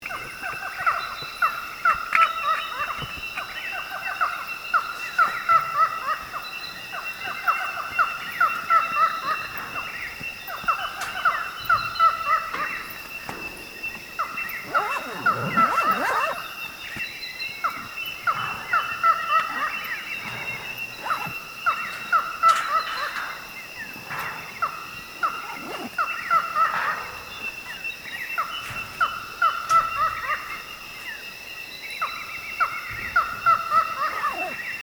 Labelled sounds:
Cryptic Forest Falcon (Micrastur mintoni)
- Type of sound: call
- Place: Cristalino Jungle Lodge-Torre 2, Alta Floresta, Mato Grosso, Brazil
- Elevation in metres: 280
- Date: 2018-08-04 05:30
- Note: About 200m away in terra firme. Same individual (possibly a duet?) as XC429397. Sounds of zipper at 0:15 and 0:21 and some footsteps on metal of canopy tower throughout